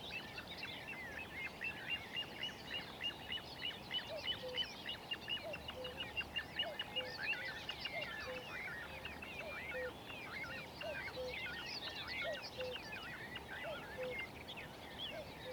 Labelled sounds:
Little Ringed Plover (Charadrius dubius)